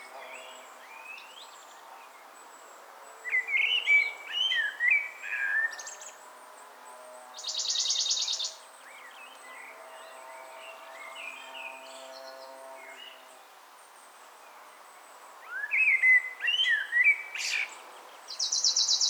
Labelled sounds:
Common Blackbird (Turdus merula)
- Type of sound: song